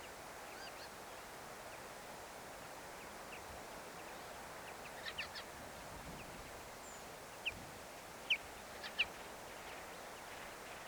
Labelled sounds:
Fieldfare (Turdus pilaris)
- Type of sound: flight call
- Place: Armorique Natural Regional Park (near Ouessant), Finistère, Bretagne, France
- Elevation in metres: 30
- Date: 2021-11-11 08:00